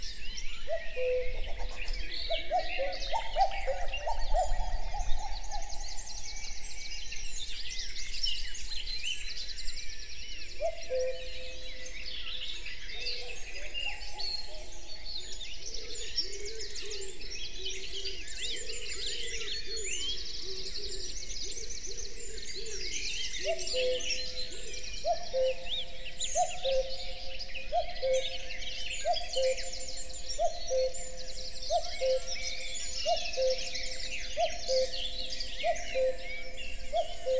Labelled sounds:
Common Cuckoo (Cuculus canorus)
- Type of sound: call, song
- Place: Bishops Wood, near Chipnall, Shropshire/Staffordshire, England, United Kingdom
- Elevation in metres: 140
- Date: 2020-05-16 04:30